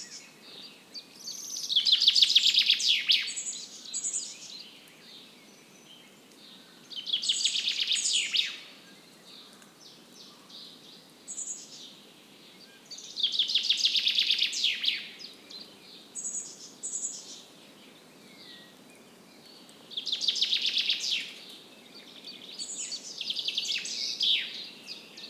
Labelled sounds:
Common Chaffinch (Fringilla coelebs)
- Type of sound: song